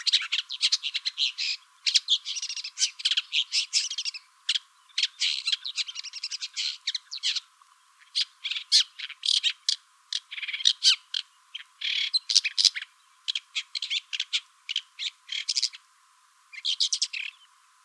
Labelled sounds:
Woodchat Shrike (Lanius senator)
- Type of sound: mimicry/imitation, song
- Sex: male
- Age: adult
- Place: Vitrolles, Bouches-du-Rhône, Provence-Alpes-Côte d'Azur, France
- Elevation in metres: 180
- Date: 2020-05-25 06:30
- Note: Bass cut 1000 Hz. Some European Crested Tit imitations